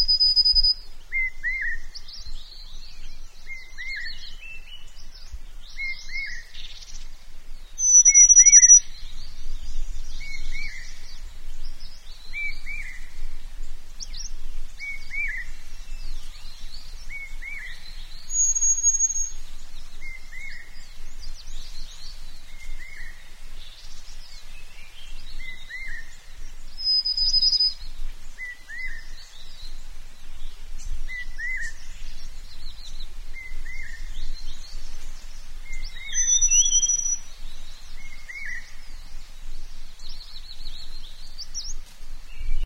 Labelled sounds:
Broad-billed Warbler (Tickellia hodgsoni)
- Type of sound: song